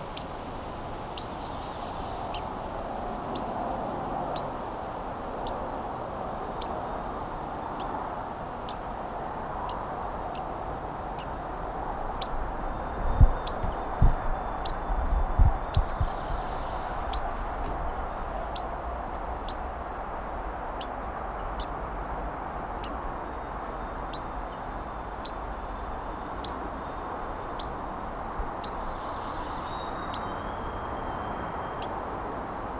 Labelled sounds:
White-throated Sparrow (Zonotrichia albicollis)
- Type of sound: song